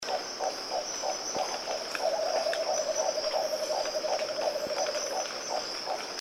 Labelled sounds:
Marbled Frogmouth (Podargus ocellatus)
- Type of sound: call
- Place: Varirata National Park, Central Province, Papua New Guinea
- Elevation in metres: 850
- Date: 2007-06-19 05:30
- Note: Extracted from a recording that was aiming for other birds, collateral in the background